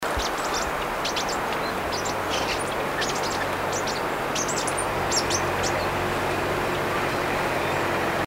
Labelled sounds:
Green-tailed Sunbird (Aethopyga nipalensis)
- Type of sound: call, song
- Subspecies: koelzi
- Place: Yangkhil Resort, Trongsa, Bhutan
- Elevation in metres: 2100
- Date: 2012-11-06 11:00
- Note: Male singing at a few flowering cherry trees at the edge of town. There were several males and females here feeding on nectar